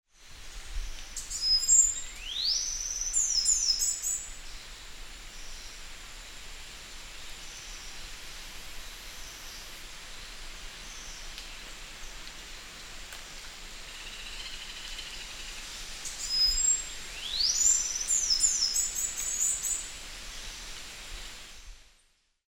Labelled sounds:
Slate-colored Seedeater (Sporophila schistacea)
- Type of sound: song
- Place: Near La Gamba, Puntarenas, Costa Rica
- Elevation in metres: 80
- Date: 2013-06-26 13:05
- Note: A female-plumaged individual singing from an exposed perch above a wooded creek running through open rice fields